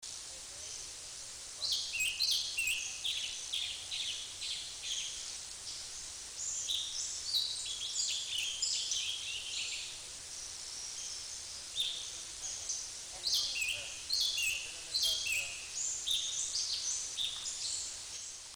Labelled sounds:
Yellow-legged Thrush (Turdus flavipes)
- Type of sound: song
- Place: Fidélis, Blumenau, Santa Catarina, Brazil
- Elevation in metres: 260
- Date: 2009-09-24